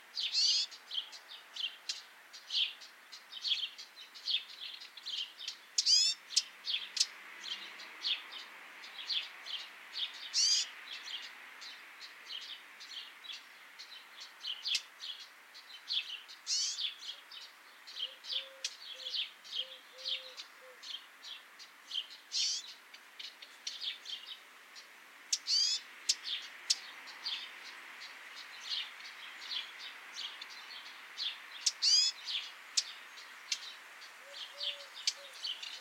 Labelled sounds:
Lesser Whitethroat (Curruca curruca)
- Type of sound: alarm call, begging call
- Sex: female, male
- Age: juvenile
- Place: Głogów (near Ruszowice), głogowski, Województwo dolnośląskie, Poland
- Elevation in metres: 100
- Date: 2022-06-26 13:10
- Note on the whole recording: garden in the city